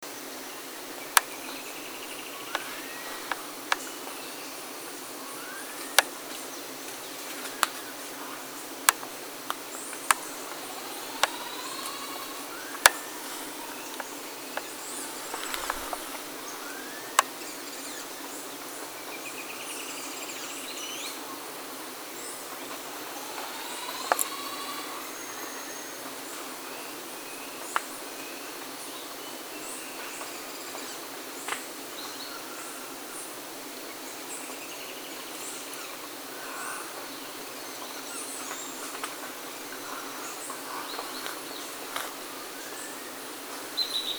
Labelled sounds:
Pygmy Antwren (Myrmotherula brachyura)
- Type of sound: song
- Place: Purus River, Boca do Acre, State of Amazonas, Brazil
- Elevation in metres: 150
- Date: 2016-05-24 06:30